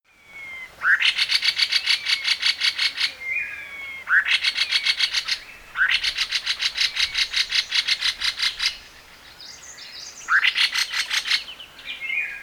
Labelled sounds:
Rusty-cheeked Scimitar Babbler (Erythrogenys erythrogenys)
- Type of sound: call
- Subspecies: celata
- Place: KM21 Ridge Trail, Doi Angkhang, Chiang Mai, Thailand
- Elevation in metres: 1600
- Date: 2016-12-27 08:16